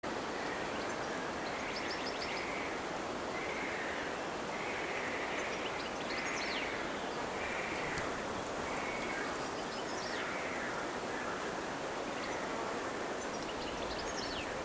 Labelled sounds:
European Goldfinch (Carduelis carduelis)
- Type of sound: song
- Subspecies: volgensis
- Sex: male
- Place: Ponomarevka, Sharlyksky District, Orenburgskaya oblast, Russian Federation
- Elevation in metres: 150
- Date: 2014-05-19 15:30